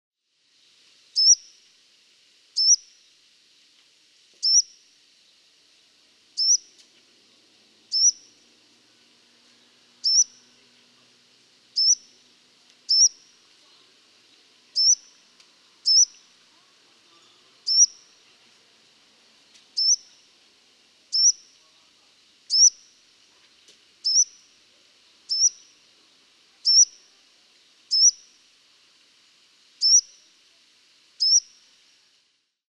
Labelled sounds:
Olive-backed Sunbird (Cinnyris jugularis)
- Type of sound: call
- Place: Mount Kinabalu, Kundasang village, Sabah, Borneo, Malaysia
- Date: 2017-02-05 16:00